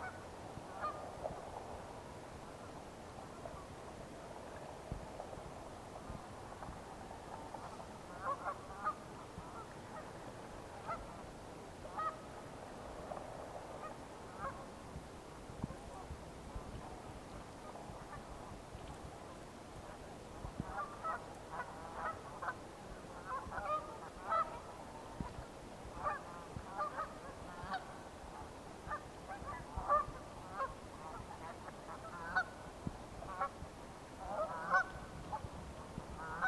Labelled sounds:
Canada Goose (Branta canadensis)
- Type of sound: call